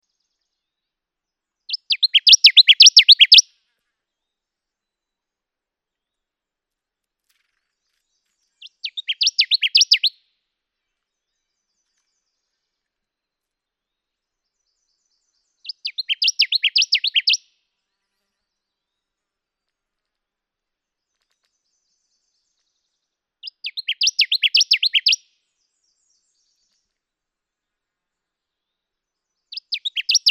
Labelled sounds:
Connecticut Warbler (Oporornis agilis)
- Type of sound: song
- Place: Faunce Forest Road, Beltrami Island State Forest, Lake of the Woods Co., Minnesota, United States
- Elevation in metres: 380
- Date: 2012-06-07 09:00
- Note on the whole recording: natural vocalization from a male singing high in a black spruce tree in the middle of a spruce-tamarack bog